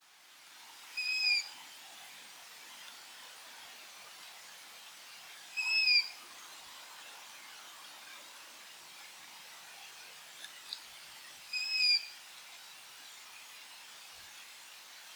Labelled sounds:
Long-eared Owl (Asio otus)
- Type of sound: begging call
- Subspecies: otus
- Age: juvenile
- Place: Bois de Portes, Chavannes-des-Bois, Vaud, Switzerland
- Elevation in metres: 500
- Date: 2014-06-18 11:00